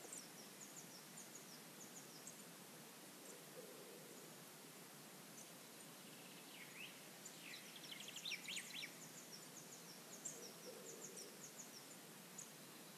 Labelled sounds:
Common Wood Pigeon (Columba palumbus)